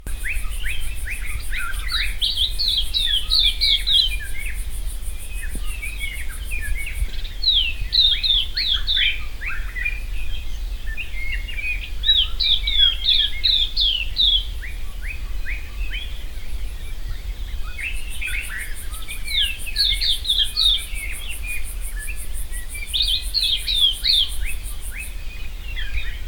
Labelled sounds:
Cape White-eye (Zosterops virens)
- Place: Mount Sheba Rainforest, Mpumalanga, South Africa
- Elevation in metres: 1700
- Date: 2023-11-21 07:30
- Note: I am from Spain and I do not know the song of the South African species